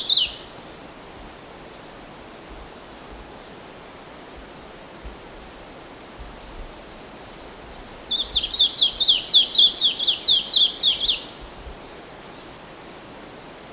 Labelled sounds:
Southern Yellow White-eye (Zosterops anderssoni)
- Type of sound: song